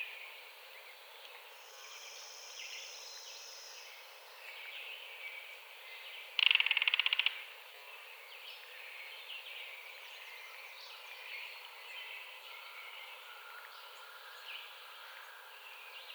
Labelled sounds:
Belted Kingfisher (Megaceryle alcyon)
- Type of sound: call